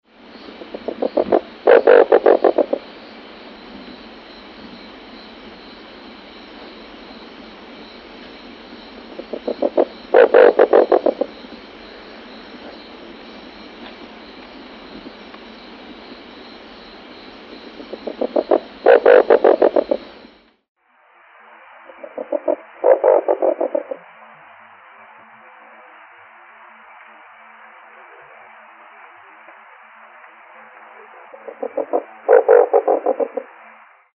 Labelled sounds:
Rusty-barred Owl (Strix hylophila)
- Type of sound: song
- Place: San Pedro, Misiones, Argentina
- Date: 2004-11-24